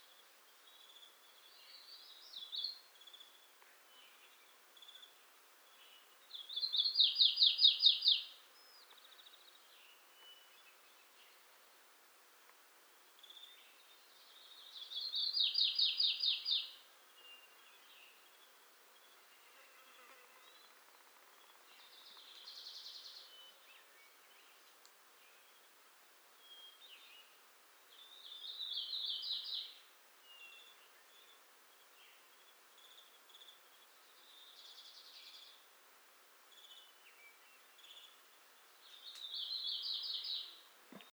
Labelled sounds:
Painted Whitestart (Myioborus pictus)